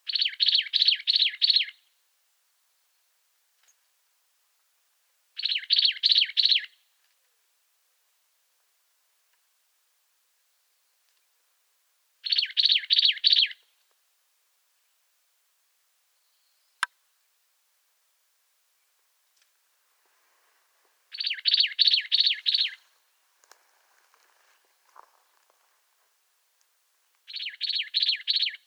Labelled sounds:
Juniper Titmouse (Baeolophus ridgwayi)